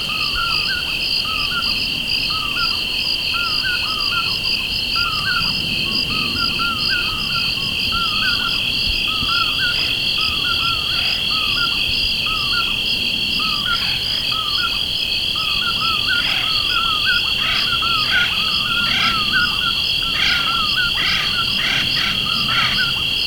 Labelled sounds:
Common Poorwill (Phalaenoptilus nuttallii)
- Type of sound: call